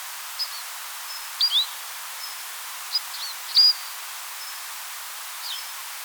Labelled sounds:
Eurasian Siskin (Spinus spinus)
- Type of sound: call
- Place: Baikal Ringing Station, Tankhoy, Irkutsk, Russian Federation
- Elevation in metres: 440
- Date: 2018-05-15 08:54
- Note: Volume increase and high pass filter used. Birds on migration - flyby